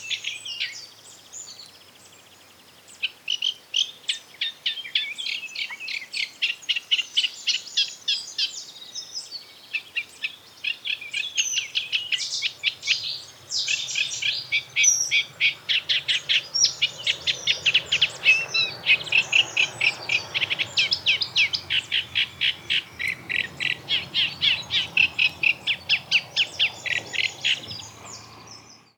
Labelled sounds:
Eurasian Reed Warbler (Acrocephalus scirpaceus)
- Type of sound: song